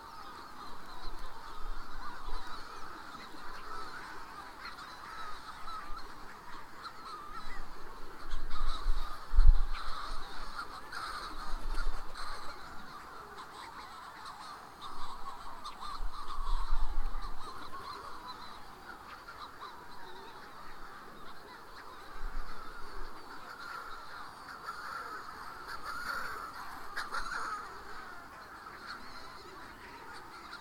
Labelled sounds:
Manx Shearwater (Puffinus puffinus)